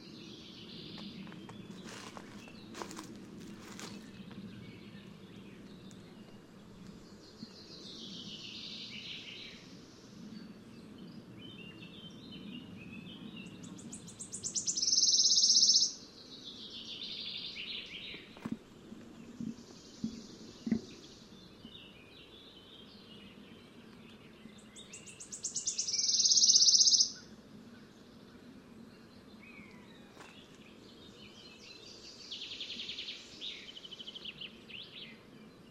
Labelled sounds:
Wood Warbler (Phylloscopus sibilatrix)
- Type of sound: song